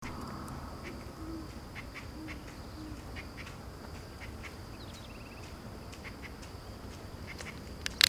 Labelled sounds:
Great Horned Owl (Bubo virginianus)
- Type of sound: song
- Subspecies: mesembrinus
- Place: El Tizatillo, near Tegucigalpa, Honduras
- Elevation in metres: 1300
- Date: 2016-11-05 05:30